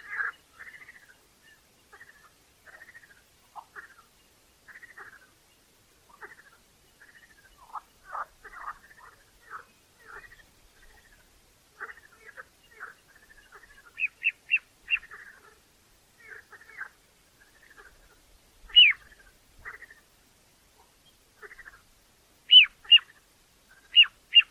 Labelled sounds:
Little Ringed Plover (Charadrius dubius)